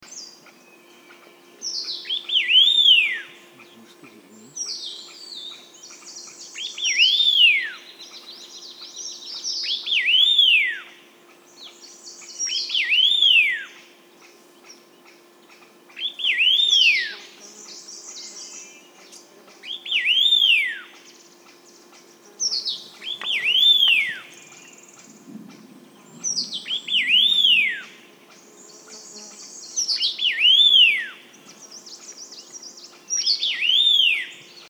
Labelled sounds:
Scaly Laughingthrush (Trochalopteron subunicolor)
- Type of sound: song
- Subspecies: subunicolor
- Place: Eaglenest Wildlife Sanctuary, Arunachal Pradesh, India
- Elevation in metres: 2700
- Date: 2013-04-26 17:05